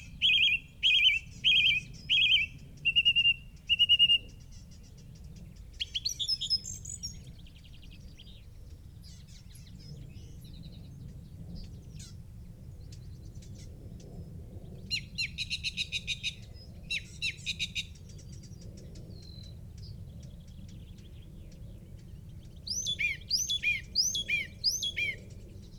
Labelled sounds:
Song Thrush (Turdus philomelos)
- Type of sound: song